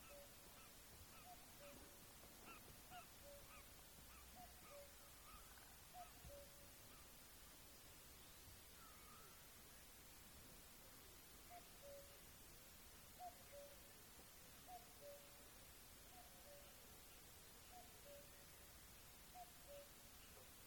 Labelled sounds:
Common Cuckoo (Cuculus canorus)